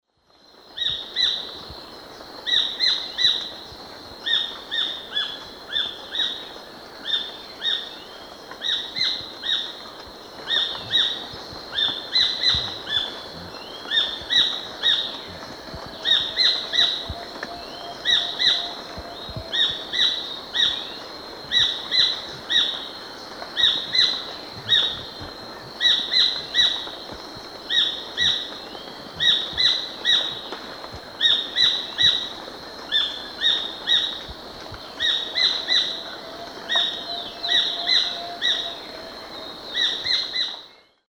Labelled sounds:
Black-billed Treehunter (Thripadectes melanorhynchus)
- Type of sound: song, song at dawn
- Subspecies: melanorhynchus
- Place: Napo: 3 km NW Guagua Sumaco, Ecuador
- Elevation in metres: 1260
- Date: 2002-03-18